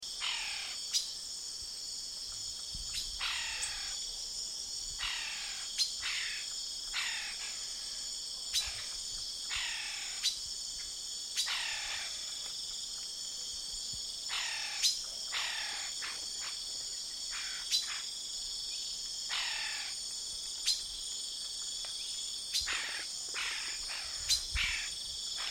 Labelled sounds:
Black-capped Donacobius (Donacobius atricapilla)
- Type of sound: call, song
- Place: San Lorenzo (pipeline track), Loreto, Peru
- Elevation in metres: 150
- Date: 2013-06-10